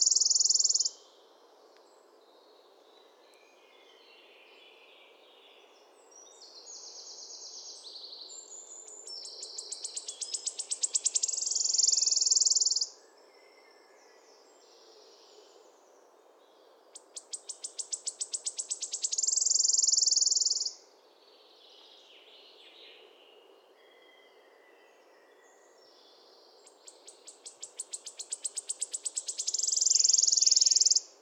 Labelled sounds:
Wood Warbler (Phylloscopus sibilatrix)
- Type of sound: song